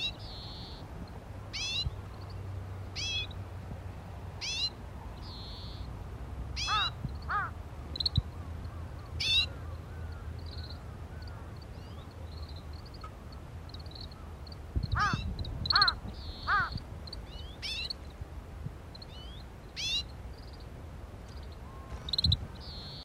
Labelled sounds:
Grey-capped Greenfinch (Chloris sinica)